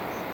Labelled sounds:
Dunnock (Prunella modularis)
- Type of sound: flight call, nocturnal flight call
- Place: Ouessant, Finistère, Bretagne, France
- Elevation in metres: 30
- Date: 2020-08-17 01:00